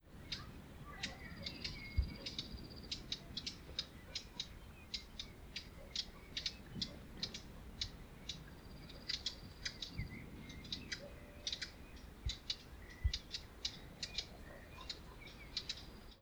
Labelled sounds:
Eurasian Blackcap (Sylvia atricapilla)
- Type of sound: call
- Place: Messinia (near Peroulia), Peloponnese, Peloponnisos Dytiki Ellada ke Ionio, Greece
- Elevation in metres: 40
- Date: 2017-03-22 17:30